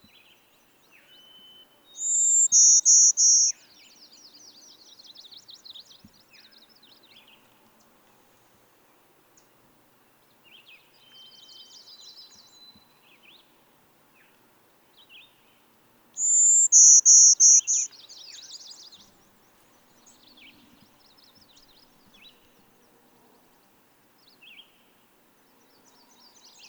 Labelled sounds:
Golden-winged Warbler (Vermivora chrysoptera)
- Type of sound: song